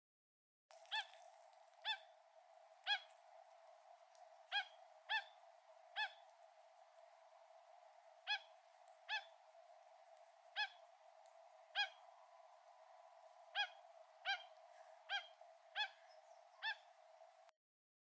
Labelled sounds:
Pied Stilt (Himantopus leucocephalus)
- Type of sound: call
- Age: adult
- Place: Pelican Point, Crawley, City of Subiaco, Western Australia, Australia
- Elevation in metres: 0
- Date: 2020-12-16 11:00
- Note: Recording not modified significantly, apart from some removal of background noise (wind etc.). One adult Pied Stilt on waters edge, calling. Weather very clear and warm, cloud cover <5%